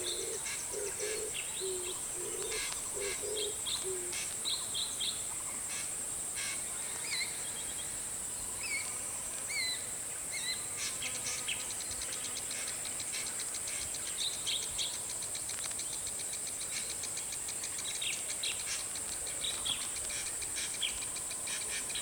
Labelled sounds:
Ashy Drongo (Dicrurus leucophaeus)